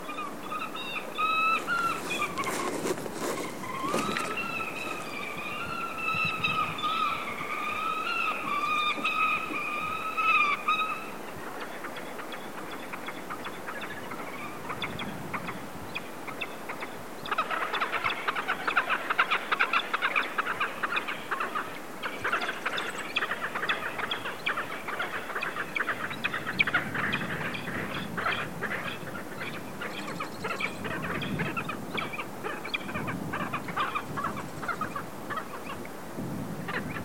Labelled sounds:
Peregrine Falcon (Falco peregrinus)
- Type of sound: alarm call, call
- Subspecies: anatum
- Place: Colorado River in vicinity of Picacho, Imperial County, California, United States
- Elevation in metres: 60
- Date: 2015-04-16 08:20